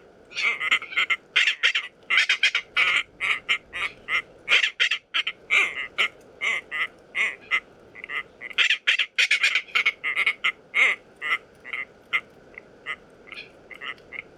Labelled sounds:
Red-tailed Tropicbird (Phaethon rubricauda)